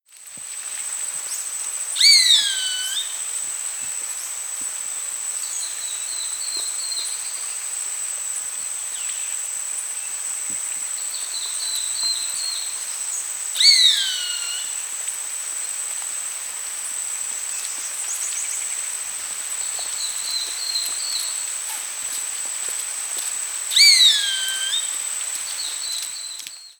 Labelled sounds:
Roadside Hawk (Rupornis magnirostris)
- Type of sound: song
- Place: Roura, Beauséjour, French Guiana
- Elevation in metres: 110
- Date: 2020-06-19 18:00